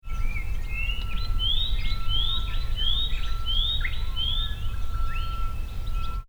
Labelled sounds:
Painted Honeyeater (Grantiella picta)
- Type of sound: call
- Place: Binya, Carrathool Shire Council, New South Wales, Australia
- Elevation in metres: 140
- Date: 2015-12-09 10:00
- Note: Faster phrase